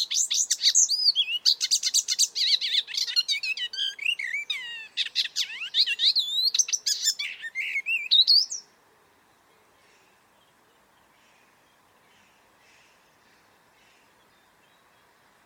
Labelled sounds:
Icterine Warbler (Hippolais icterina)
- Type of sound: song